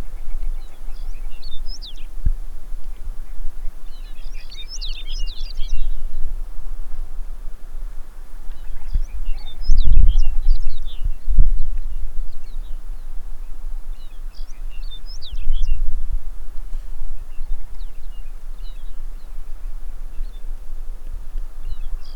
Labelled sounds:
Lapland Longspur (Calcarius lapponicus)
- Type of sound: song